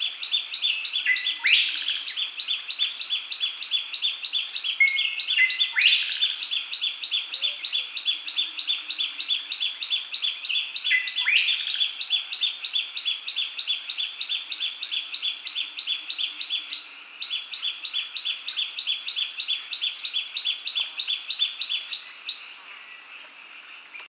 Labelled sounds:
Little Spiderhunter (Arachnothera longirostra)
- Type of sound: song